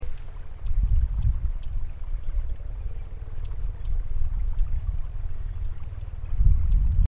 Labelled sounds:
Dusky Warbler (Phylloscopus fuscatus)
- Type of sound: call
- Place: Mill (near Quendale), Shetland Islands, Scotland, United Kingdom
- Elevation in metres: 30
- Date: 2020-10-15 12:00
- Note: Series of ten calls from vagrant in iris and nettles along burn